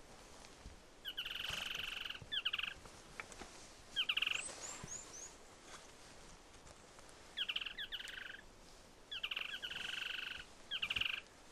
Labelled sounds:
Tschudi's Tapaculo (Scytalopus acutirostris)
- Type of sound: call